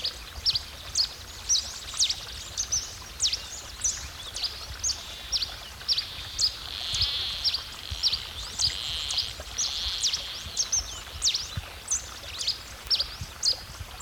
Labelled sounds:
Tucuman Mountain Finch (Poospiza baeri)
- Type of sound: song